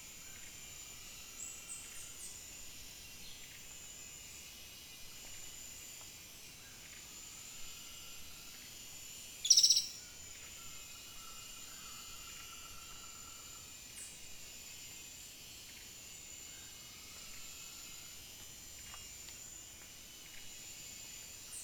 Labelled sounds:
Slaty-winged Foliage-gleaner (Philydor fuscipenne)
- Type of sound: call